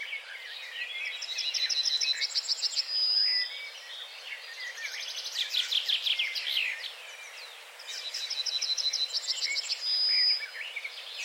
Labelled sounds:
Yellowhammer (Emberiza citrinella)
- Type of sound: song
- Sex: male
- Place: Janowo (near Zachy), Nidzica County, Warminsko-Mazurskie, Poland
- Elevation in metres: 160
- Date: 2012-06-09 12:00